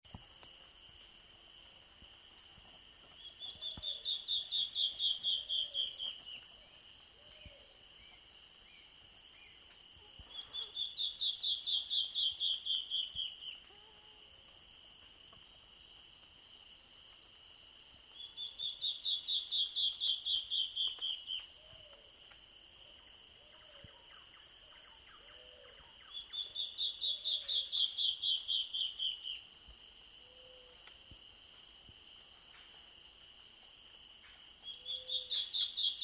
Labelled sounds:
Black-faced Antbird (Myrmoborus myotherinus)
- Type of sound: song
- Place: Tierra Blanca, Loreto, Peru
- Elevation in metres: 150
- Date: 2008-05-12 11:00